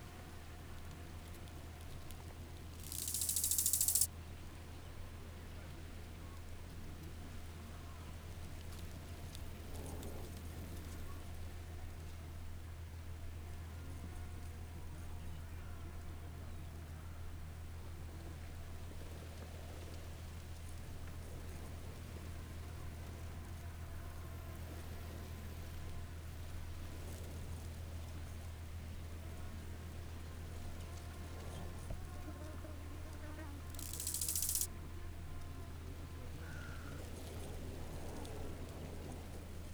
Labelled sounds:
Aegean Match Grasshopper (Ochrilidia pruinosa)
- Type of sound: calling song
- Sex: male
- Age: adult
- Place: Rhodos, coastal area 2km S of Charaki, 2007-06-03 loc1, Greece
- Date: 2007-06-03 11:15